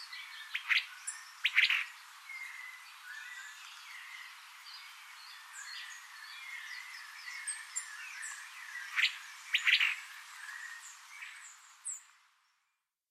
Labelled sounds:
Olivaceous Elaenia (Elaenia mesoleuca)
- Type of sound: call